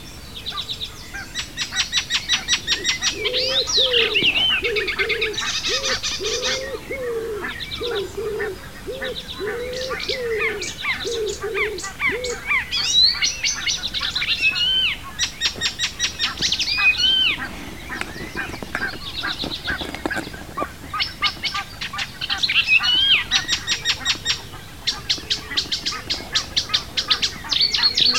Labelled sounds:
Icterine Warbler (Hippolais icterina)
- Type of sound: song